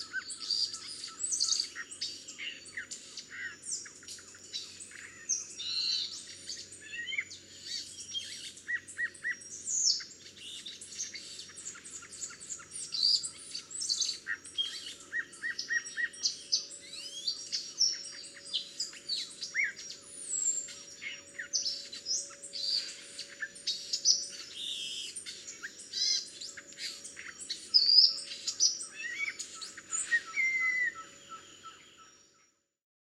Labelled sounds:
Violaceous Euphonia (Euphonia violacea)
- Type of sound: song